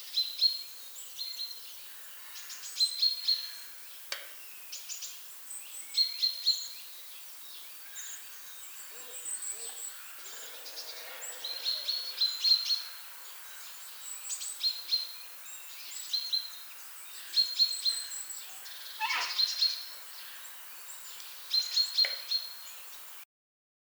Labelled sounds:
Grey Heron (Ardea cinerea)
- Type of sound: call